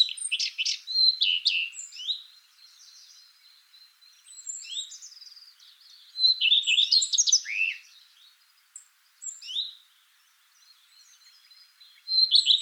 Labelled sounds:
Common Redstart (Phoenicurus phoenicurus)
- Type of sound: song